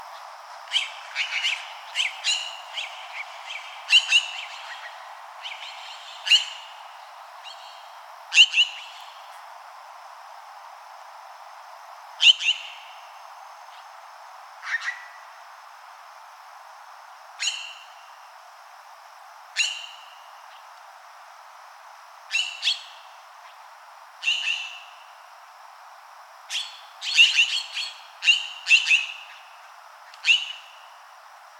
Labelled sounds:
Unicolored Jay (Aphelocoma unicolor)
- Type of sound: call
- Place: Lagos de Montebello, Chiapas, Mexico
- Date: 2006-01-07 10:30